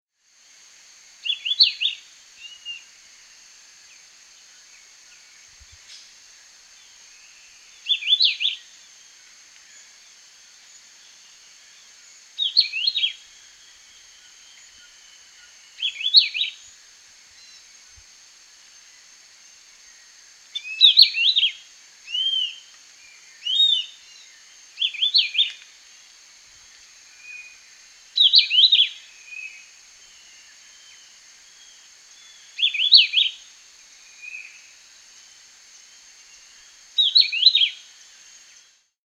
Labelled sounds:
Dusky-capped Greenlet (Pachysylvia hypoxantha)
- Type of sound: song
- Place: ACTS Explornapo, Loreto, Peru
- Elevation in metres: 120
- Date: 2010-07-25 7:30